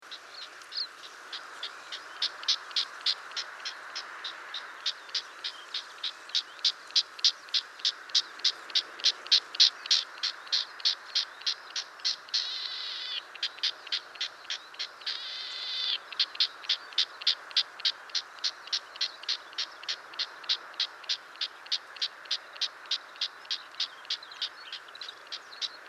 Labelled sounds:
Latham's Snipe (Gallinago hardwickii)
- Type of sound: song
- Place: Kiritappu area, Hokkaido, Japan
- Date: 2015-06-02 15:00